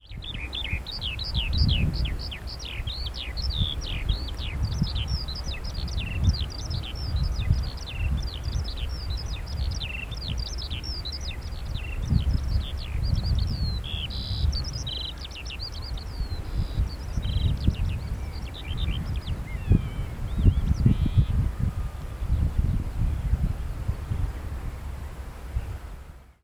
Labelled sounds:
Eurasian Skylark (Alauda arvensis)
- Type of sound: song
- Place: Berlin, Berlin, Germany
- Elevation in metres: 70
- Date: 2008-04-30 00:00